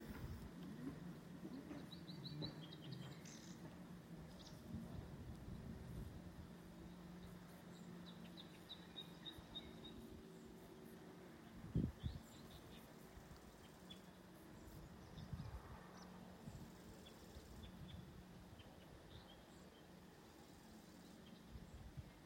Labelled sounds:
Parrot Crossbill (Loxia pytyopsittacus)
- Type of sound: call, song
- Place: Värmdö, Stockholms län, Sweden
- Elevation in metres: 20
- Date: 2021-07-18 10:16
- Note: Dry landscape in newly cleared forest, with tall pines and some deciduous trees still standing